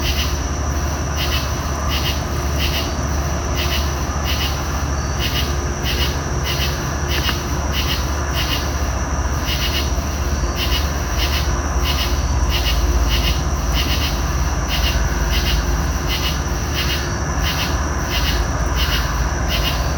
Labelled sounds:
Pterophylla camellifolia
- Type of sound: calling song